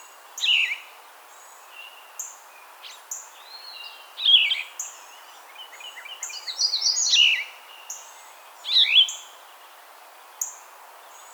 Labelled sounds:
Yellow-throated Vireo (Vireo flavifrons)